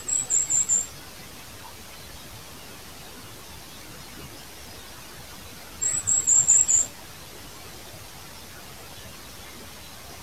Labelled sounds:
Goldcrest (Regulus regulus)
- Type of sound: call